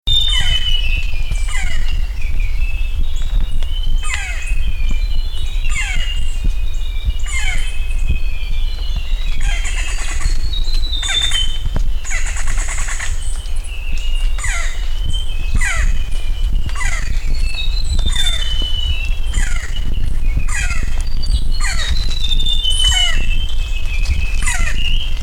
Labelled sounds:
Powerful Woodpecker (Campephilus pollens)
- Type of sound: call
- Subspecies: pollens
- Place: Bellavista, Tandayapa, Ecuador
- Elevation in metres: 2300
- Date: 2006-03-23 7:00
- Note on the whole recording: Call from a female